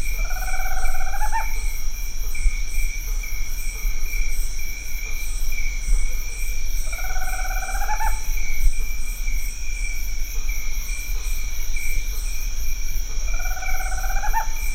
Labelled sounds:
Tropical Screech Owl (Megascops choliba)
- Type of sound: song